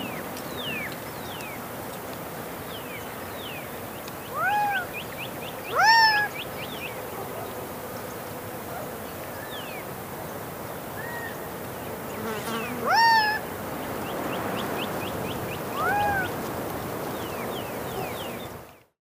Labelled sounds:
Gambel's Quail (Callipepla gambelii)
- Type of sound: call